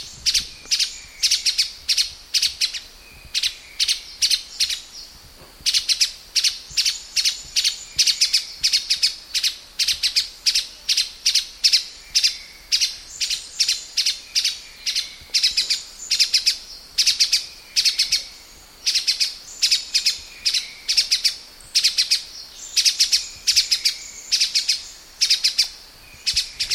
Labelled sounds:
Bornean Spiderhunter (Arachnothera everetti)
- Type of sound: call, song
- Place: Bakalalan, Sarawak, Borneo, Malaysia
- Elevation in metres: 1100
- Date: 2015-08-20 08:00